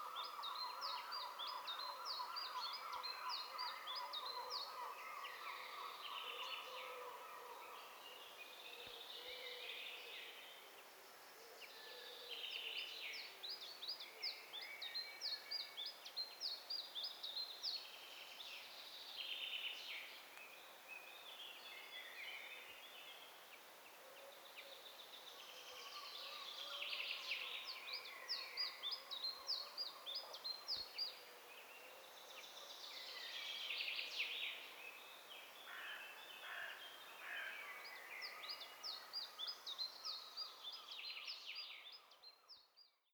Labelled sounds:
Common Chiffchaff (Phylloscopus collybita)
- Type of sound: song